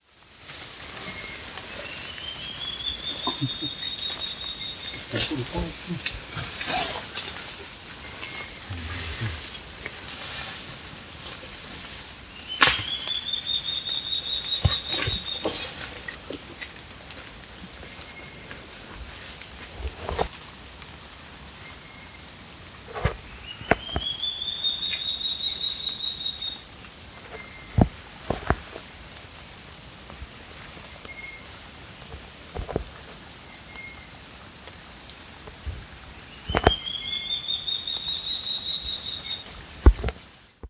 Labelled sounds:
Crescent-faced Antpitta (Grallaricula lineifrons)
- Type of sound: song
- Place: Salento, Quindío, Colombia
- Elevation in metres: 3100
- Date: 2017-07-09 09:30